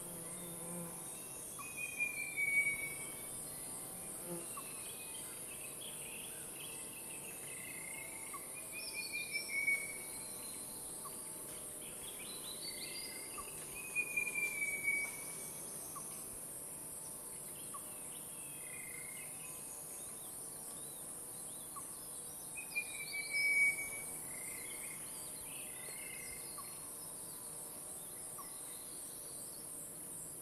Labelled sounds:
Rusty-breasted Wren-Babbler (Gypsophila rufipectus)
- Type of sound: song
- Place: Mount Kerinci, West Sumatra, Sumatra, Indonesia
- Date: 2014-06-23
- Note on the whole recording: same bird as XC196210